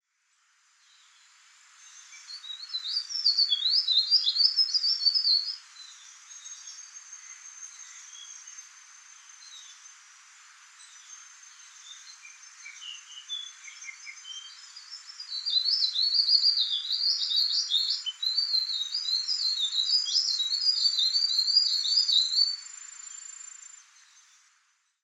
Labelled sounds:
Verditer Flycatcher (Eumyias thalassinus)
- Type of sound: song
- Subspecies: thalassoides
- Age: adult
- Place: Gohtong Jaya, Pahang, Malaysia
- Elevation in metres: 950
- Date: 2023-08-17 09:00